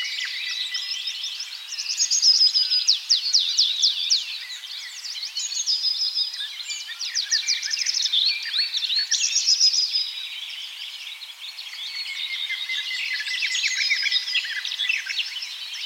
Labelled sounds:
Grey-headed Woodpecker (Picus canus)
- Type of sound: song